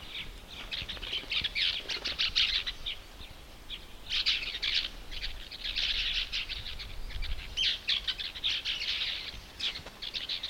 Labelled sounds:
South African Cliff Swallow (Petrochelidon spilodera)
- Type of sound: call